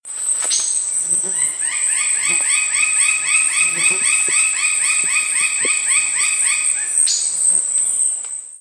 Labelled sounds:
Lineated Woodpecker (Dryocopus lineatus)
- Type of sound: call
- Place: Roura, Beauséjour, French Guiana
- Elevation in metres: 110
- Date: 2019-09-15 10:30